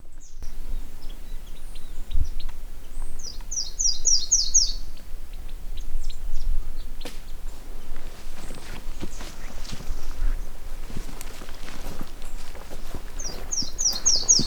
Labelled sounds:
Slate-throated Whitestart (Myioborus miniatus)
- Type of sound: song
- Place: Serranía de Sucuncuca, Miraflores, Boyacá, Colombia
- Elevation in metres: 2400
- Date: 2019-05-04 08:34